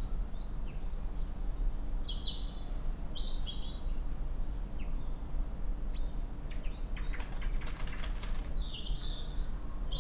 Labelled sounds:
Long-tailed Tit (Aegithalos caudatus)
- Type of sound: call